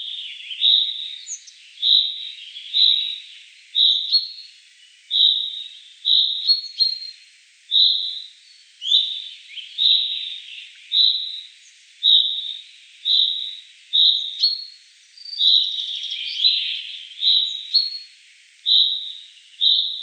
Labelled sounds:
Common Chaffinch (Fringilla coelebs)